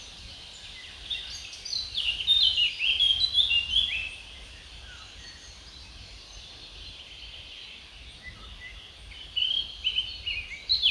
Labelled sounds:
Eurasian Blackcap (Sylvia atricapilla)
- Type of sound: song
- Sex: male
- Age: adult
- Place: Kopačevo, Općina Bilje, Osijek-Baranja County, Croatia
- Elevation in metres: 80
- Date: 2022-06-14 09:00
- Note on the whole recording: leiern-ending dialect from Osijek region; often produced by the males in the city as well as in forests around Kopačevo (Kopački rit NP); most often used as and ending of 3-4 notes after warbling, sometimes alone without prior warbling